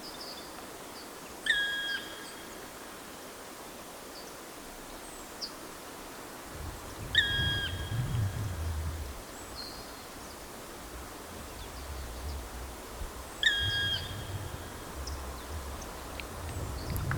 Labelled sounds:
Black Woodpecker (Dryocopus martius)